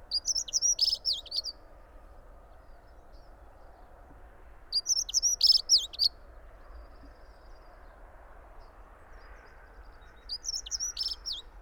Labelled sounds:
Dunnock (Prunella modularis)
- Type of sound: song